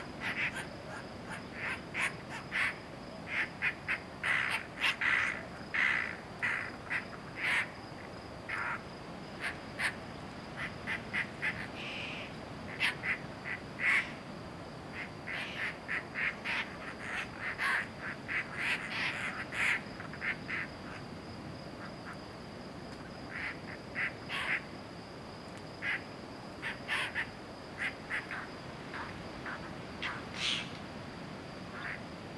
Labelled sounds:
Abyssinian Roller (Coracias abyssinicus)
- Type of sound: display calls
- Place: Lompoul sur Mer, Senegal
- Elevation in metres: 10
- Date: 2022-11-06 09:30
- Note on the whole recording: At least 10 birds displaying, very aggressive against other species and myself